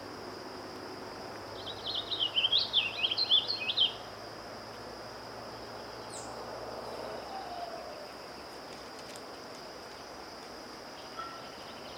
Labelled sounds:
Masked Yellowthroat (Geothlypis aequinoctialis)
- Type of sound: song